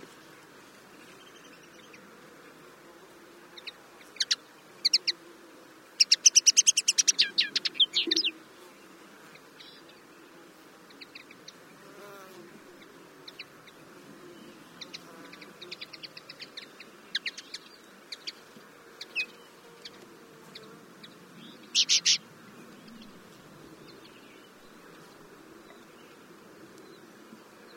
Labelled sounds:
Common Linnet (Linaria cannabina)